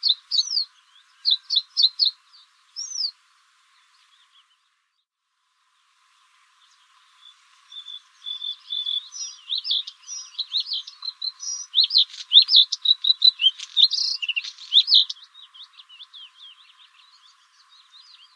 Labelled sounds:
Bluethroat (Luscinia svecica)
- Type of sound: song